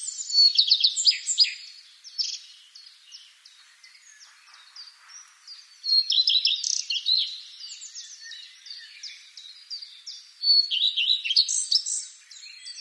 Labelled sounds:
Common Redstart (Phoenicurus phoenicurus)